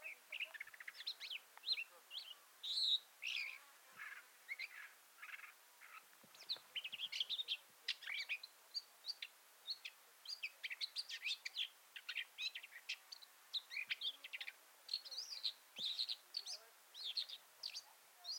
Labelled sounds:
Red-tailed Shrike (Lanius phoenicuroides)
- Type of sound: song